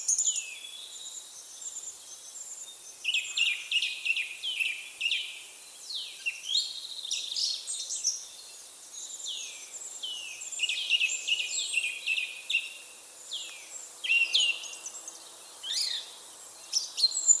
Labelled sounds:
Song Thrush (Turdus philomelos)
- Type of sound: song